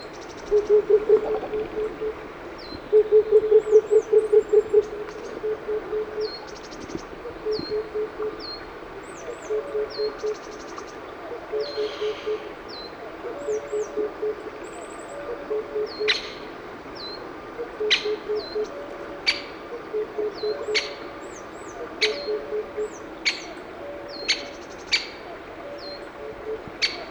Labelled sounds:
Oriental Cuckoo (Cuculus optatus)
- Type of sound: song
- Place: Bol'shaya Rechka, Irkutsky District, Irkutskaya oblast', Russian Federation
- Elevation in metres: 460
- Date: 2019-06-18 11:00